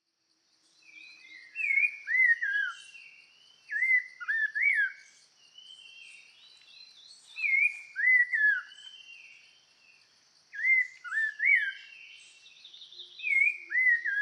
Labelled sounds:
Abbott's Babbler (Malacocincla abbotti)
- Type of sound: song
- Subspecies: altera
- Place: Dong Natad National Protected Forest, Savannakhet Province, Laos
- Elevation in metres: 180
- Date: 2024-03-18 07:30
- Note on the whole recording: Also a possible fulvetta (Rufous-throated?) calling towards the end, in background